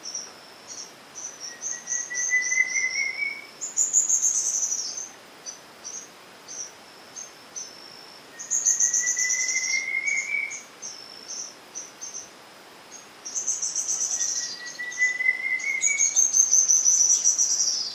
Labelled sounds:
Pallid Spinetail (Cranioleuca pallida)